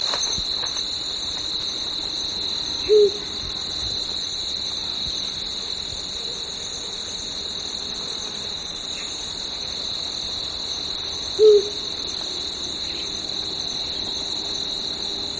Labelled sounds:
Black-billed Coucal (Centropus bernsteini)
- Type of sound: song
- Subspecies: bernsteini
- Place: Mile 21, Freeport, Papua, Indonesia
- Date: 2002-04-21 06:05